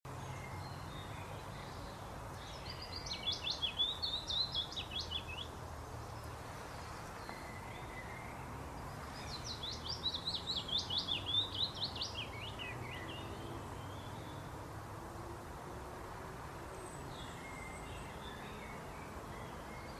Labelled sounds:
Willow Warbler (Phylloscopus trochilus)
- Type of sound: song
- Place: Königstuhl Heidelberg, Germany
- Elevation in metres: 350
- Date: 2017-04-30 11:30